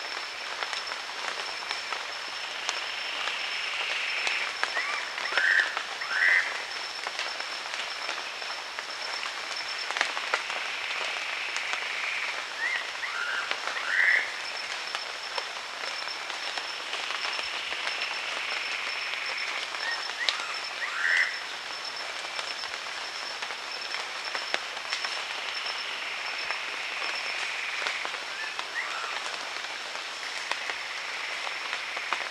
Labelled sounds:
Cryptic Treehunter (Cichlocolaptes mazarbarnetti)